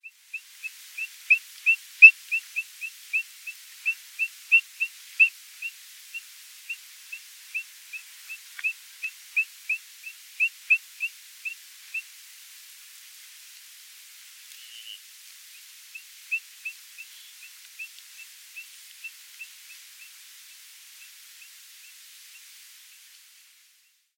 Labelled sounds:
Eurasian Dotterel (Charadrius morinellus)
- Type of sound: song
- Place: Sorsele, Västerbottens län, Sweden
- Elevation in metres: 1100
- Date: 2016-06-15 11:00